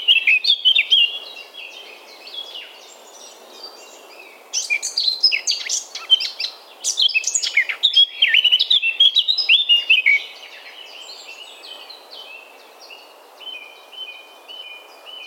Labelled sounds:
Eurasian Blackcap (Sylvia atricapilla)
- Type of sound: song